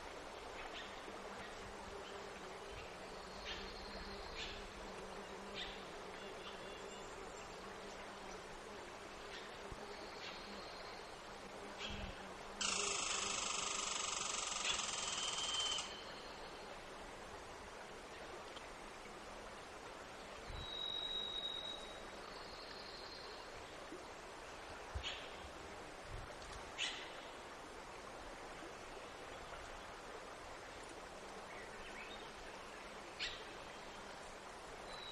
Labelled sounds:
Varied Thrush (Ixoreus naevius)
- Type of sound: song